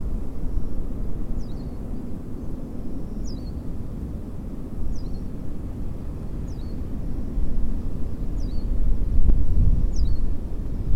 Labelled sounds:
Berthelot's Pipit (Anthus berthelotii)
- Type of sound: song
- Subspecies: berthelotii
- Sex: male
- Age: adult
- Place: Punta del Hidalgo (La Laguna), Tenerife, Canary Islands, Spain
- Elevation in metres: 10
- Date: 2023-02-23 16:30
- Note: A male singing from the top of a tree (tamarisk). There is some background sound of the nearby sea